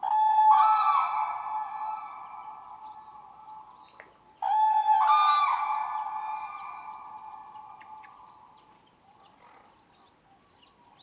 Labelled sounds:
Common Crane (Grus grus)
- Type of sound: call